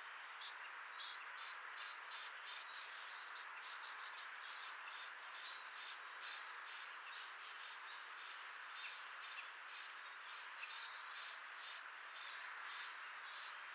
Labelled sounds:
Common Cuckoo (Cuculus canorus)
- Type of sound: begging call